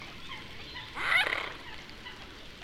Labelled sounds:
Mute Swan (Cygnus olor)
- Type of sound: alarm call
- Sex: male
- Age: adult
- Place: Arrondissement de Mons (near Hensies), Hainaut, Wallonia, Belgium
- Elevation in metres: 30
- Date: 2024-03-10 17:00
- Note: Territory-defence call of a male, the beak was not yet orange but still pink. +12dB